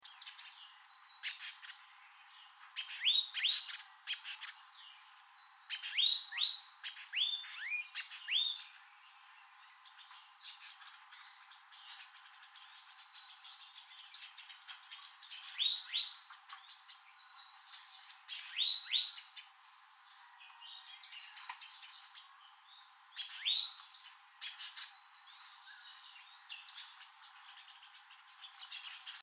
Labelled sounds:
Tawny-bellied Babbler (Dumetia hyperythra)
- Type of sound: call, song
- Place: Goncoi, Aldona, Bardez, Goa, India
- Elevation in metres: 20
- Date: 2015-07-13 13:44